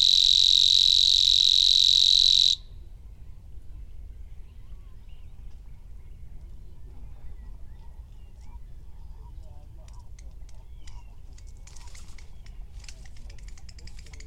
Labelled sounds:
Savi's Warbler (Locustella luscinioides)
- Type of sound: song